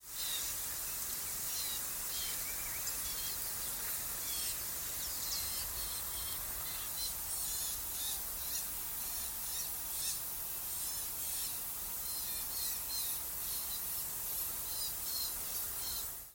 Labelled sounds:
Eurasian Reed Warbler (Acrocephalus scirpaceus)
- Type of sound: begging call
- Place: Estuário do Âncora, Caminha, Viana do Castelo, Portugal
- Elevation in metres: 0
- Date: 2022-07-17 06:00